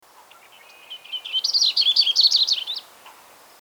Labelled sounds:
Myrtle Warbler (Setophaga coronata)
- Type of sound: song
- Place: Lafayette, Boulder, Colorado, United States
- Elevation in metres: 1600
- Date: 2014-05-01 09:13